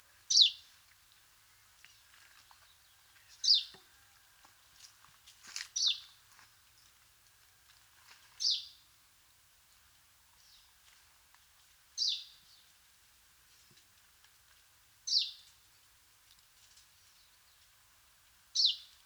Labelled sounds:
Painted Whitestart (Myioborus pictus)
- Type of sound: call
- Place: San Agustín Etla, San Agustín Etla, Oaxaca, Mexico
- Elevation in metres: 1800
- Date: 2021-03-11 08:30